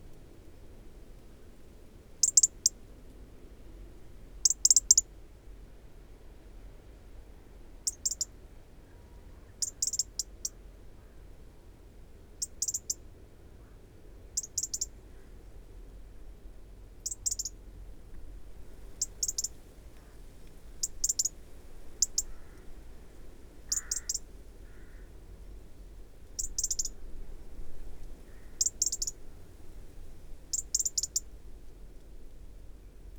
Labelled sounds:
European Robin (Erithacus rubecula)
- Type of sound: call